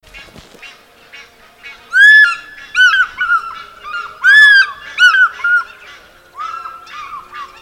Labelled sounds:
African Fish Eagle (Haliaeetus vocifer)
- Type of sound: call
- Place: Lake Ziway - Southwestern shore, Oromia, Ethiopia
- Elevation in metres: 1600
- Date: 2019-10-27 08:00
- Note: Recorded with my ZOOM H5 Handy Recorder. High Pass Filter applied with Audacity The jetty at Lake Ziway. The eagle lands in a bush and calls two times before taking off